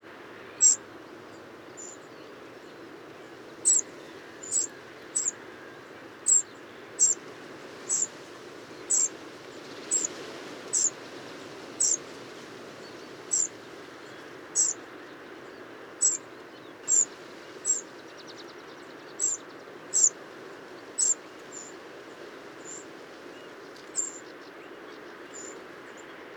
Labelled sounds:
Eurasian Wren (Troglodytes troglodytes)
- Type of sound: begging call
- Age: juvenile
- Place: Cley next the sea, Holt Norfolk, United Kingdom
- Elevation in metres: 0
- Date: 2013-07-10 06:58